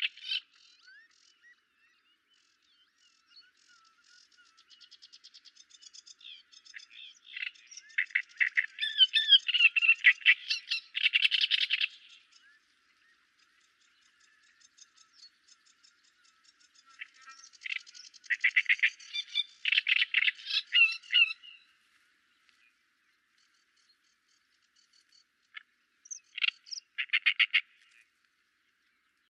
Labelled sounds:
Great Reed Warbler (Acrocephalus arundinaceus)
- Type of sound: song